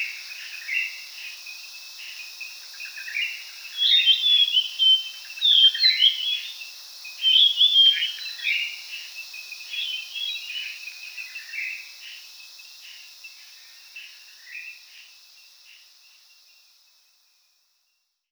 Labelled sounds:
Forest Robin (Stiphrornis erythrothorax)
- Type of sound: song